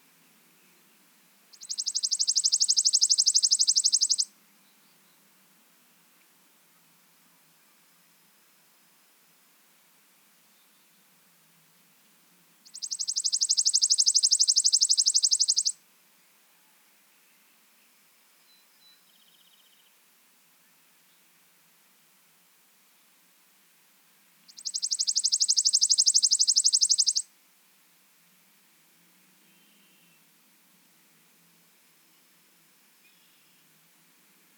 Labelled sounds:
Chipping Sparrow (Spizella passerina)
- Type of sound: song